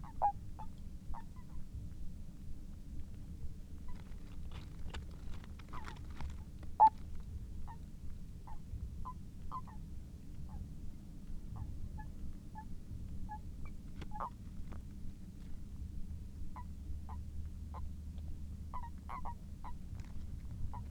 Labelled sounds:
Common Toad (Bufo bufo)
- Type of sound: advertisement call